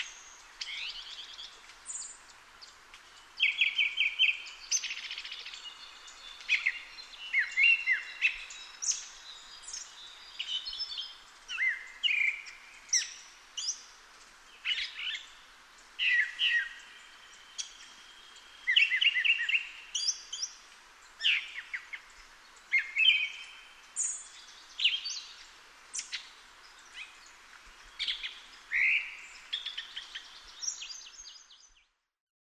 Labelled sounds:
Black Thrush (Turdus infuscatus)
- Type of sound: song